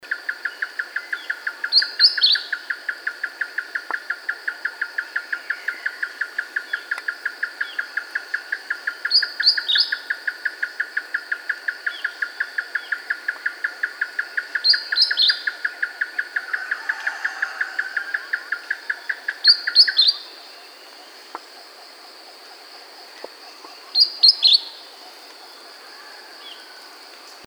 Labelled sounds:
Scaly-breasted Bulbul (Ixodia squamata)
- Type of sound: call
- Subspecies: borneensis
- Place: Bakalalan-Bario Rd, Sarawak, Malaysia
- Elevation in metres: 1130
- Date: 2014-04-15 08:25
- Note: A pair were seen flying into the top of a tall tree immediately prior to making this recording, but were not actually seen vocalising. However, no other bird was seen in the canopy of this tree